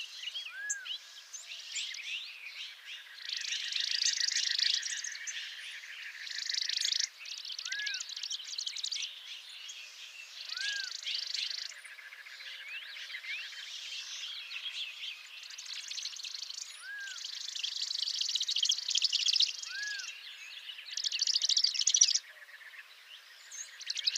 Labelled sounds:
Chipping Sparrow (Spizella passerina)
- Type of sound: song